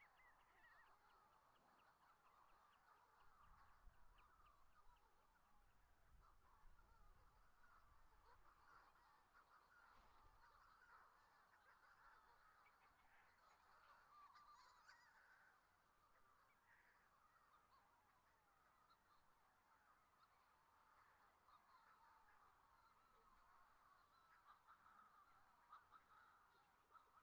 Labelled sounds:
Manx Shearwater (Puffinus puffinus)